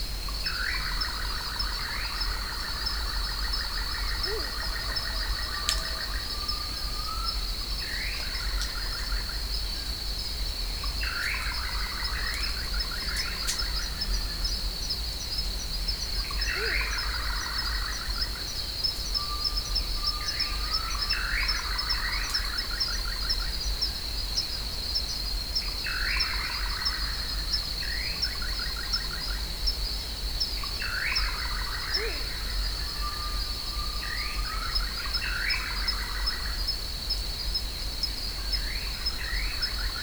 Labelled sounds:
Black-banded Owl (Strix huhula)
- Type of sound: song